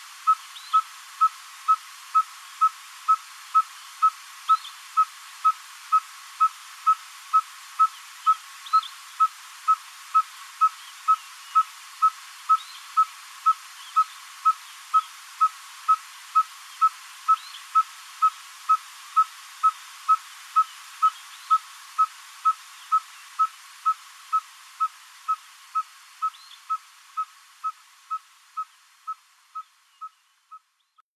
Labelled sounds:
Red-fronted Tinkerbird (Pogoniulus pusillus)
- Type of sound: song